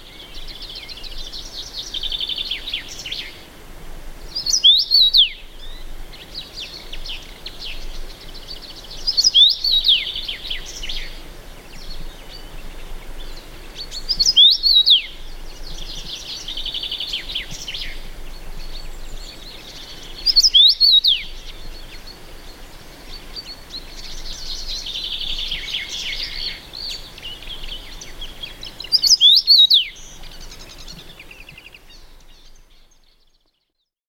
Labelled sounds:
Common Rosefinch (Carpodacus erythrinus)
- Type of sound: song